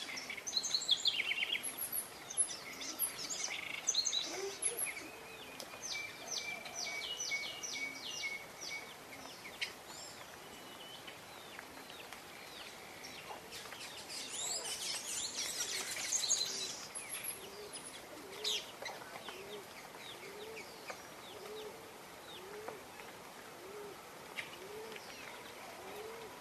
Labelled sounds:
House Wren (Troglodytes aedon)
- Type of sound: song